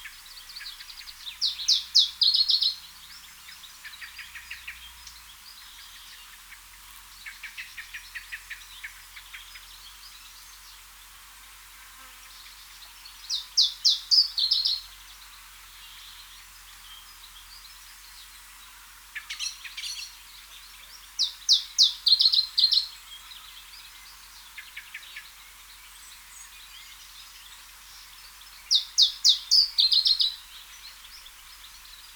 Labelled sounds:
Iberian Chiffchaff (Phylloscopus ibericus)
- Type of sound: song